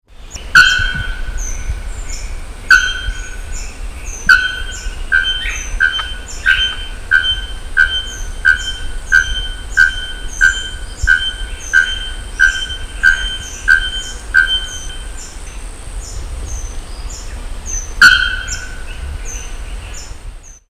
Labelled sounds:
Bare-throated Bellbird (Procnias nudicollis)
- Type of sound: song
- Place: Serra de Itapetinga, Atibaia, São Paulo State, Brazil
- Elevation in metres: 1
- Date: 2008-11-06